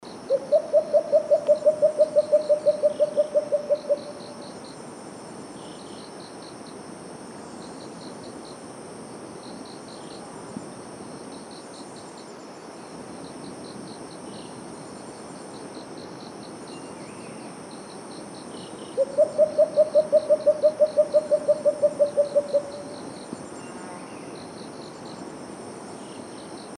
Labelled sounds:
Philippine Coucal (Centropus viridis)
- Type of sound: song
- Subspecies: viridis
- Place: New Bataan, Compostela Valley, Davao Region, Philippines
- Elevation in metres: 1200
- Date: 2020-02-12 15:30